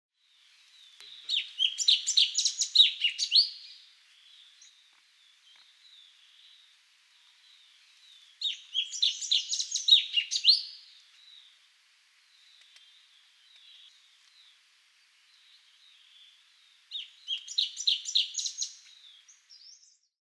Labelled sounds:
Orange-bellied Leafbird (Chloropsis hardwickii)